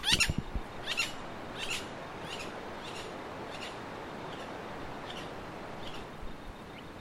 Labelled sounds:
Blond-crested Woodpecker (Celeus flavescens)
- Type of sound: flight call
- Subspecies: flavescens
- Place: Mulher de Pedra, Teresópolis, Rio de Janeiro, Brazil
- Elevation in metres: 1200
- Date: 2017-07-09 09:40